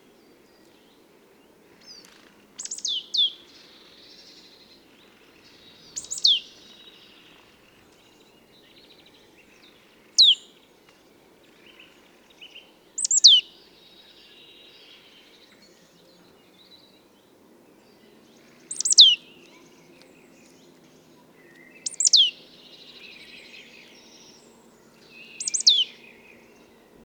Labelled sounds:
Marsh Tit (Poecile palustris)
- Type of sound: call